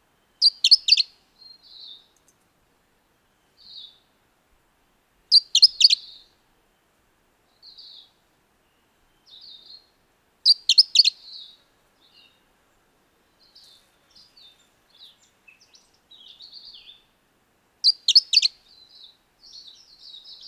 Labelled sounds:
Pink Robin (Petroica rodinogaster)
- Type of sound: song